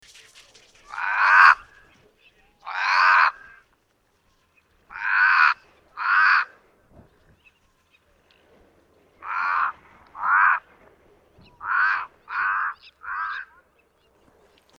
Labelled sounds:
Cape Crow (Corvus capensis)
- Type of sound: call
- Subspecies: kordofanensis
- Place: Dinsho wetlands, Ethiopia
- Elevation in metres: 3000
- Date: 2014-12-31 17:00
- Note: calls from one of a small flock of birds moving over open, grazed grasslands